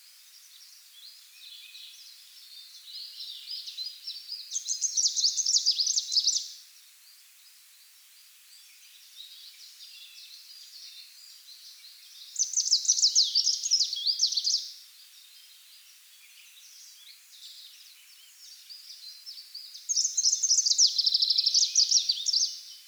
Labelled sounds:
Greenish Warbler (Phylloscopus trochiloides)
- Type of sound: Song